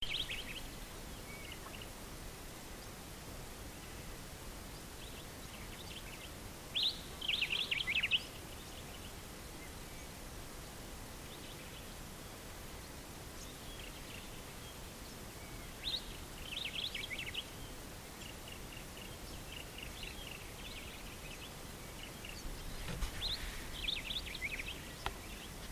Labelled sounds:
Sombre Greenbul (Andropadus importunus)
- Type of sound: song
- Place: Camdeboo Local Municipality (near Graaff-Reinet), Western District, Eastern Cape, South Africa
- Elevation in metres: 900
- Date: 2021-02-05 07:30